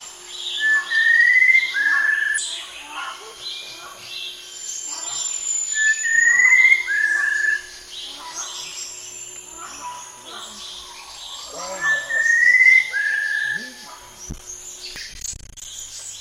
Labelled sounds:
Large Wren-Babbler (Turdinus macrodactylus)
- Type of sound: song
- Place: Taman Negara, Pahang, Malaysia
- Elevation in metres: 100
- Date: 2014-07-30 09:30